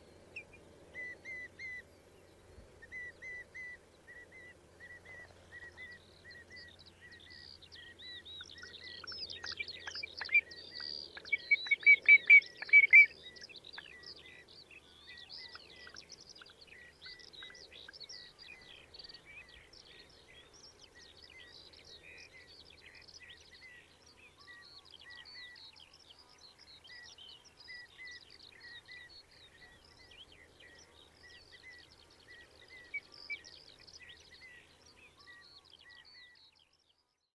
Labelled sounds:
Common Redshank (Tringa totanus)